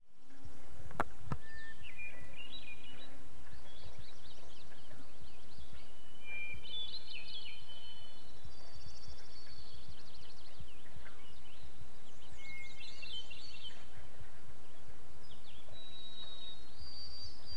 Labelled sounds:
Hermit Thrush (Catharus guttatus)
- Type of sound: song
- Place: Elm Road, West end, Canada
- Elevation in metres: 20
- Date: 2020-06-21 06:12